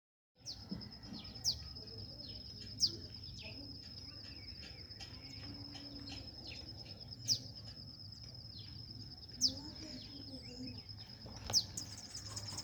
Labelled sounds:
Yellow Bishop (Euplectes capensis)
- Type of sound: call
- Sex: male
- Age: adult
- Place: kikatiti, Meru, Arusha Region, Tanzania
- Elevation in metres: 1100
- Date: 2021-03-31 08:30